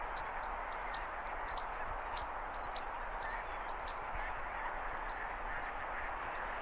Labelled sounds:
Audubon's Warbler (Setophaga auduboni)
- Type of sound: call
- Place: Salton Sea, CA, United States
- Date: 2007-02-14 11:45
- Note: ID certainty 90%. Did not visually check whether it was not Myrtle Warbler. (Archiv. tape 500 side A track 83 seq. A)